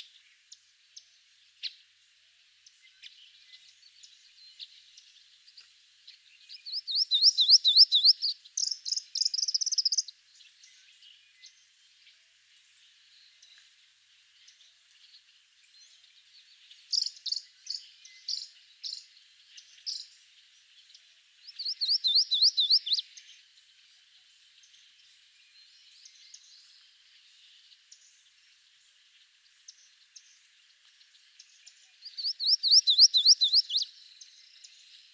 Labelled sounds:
Cinnamon-rumped Seedeater (Sporophila torqueola)
- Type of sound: song